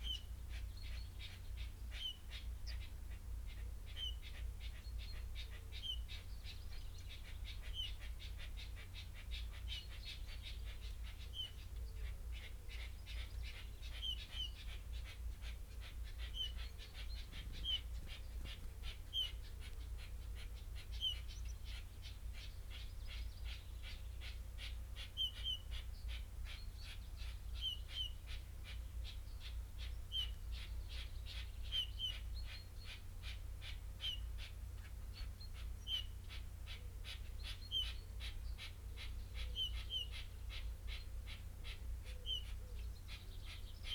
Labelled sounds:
Red-legged Partridge (Alectoris rufa)
- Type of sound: call